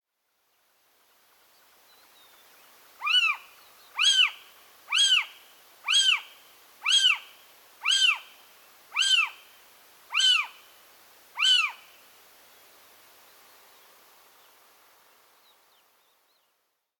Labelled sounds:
Little Owl (Athene noctua)
- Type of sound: call
- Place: Córdoba (near Santa Cruz), Córdoba, Andalucía, Spain
- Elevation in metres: 280
- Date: 2022-07-06